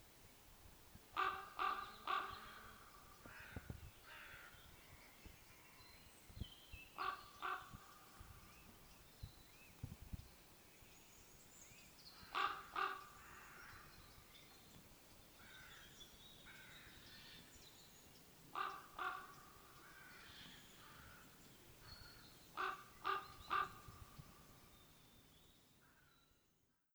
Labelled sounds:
Northern Raven (Corvus corax)
- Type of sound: flight call